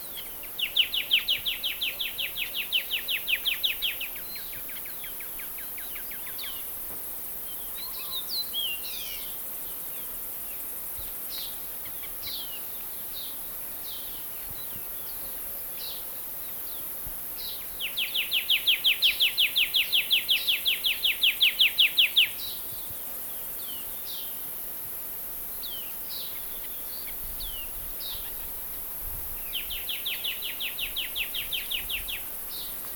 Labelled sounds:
White-shouldered Triller (Lalage sueurii)
- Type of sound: song
- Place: Northeast Kisar Island, Terselatan, Maluku Barat Daya, Maluku, Indonesia
- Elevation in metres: 30
- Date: 2010-10-12 08:00
- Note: Unidentified staccato notes also heard, possibly a Lonchura finch, or the female triller....?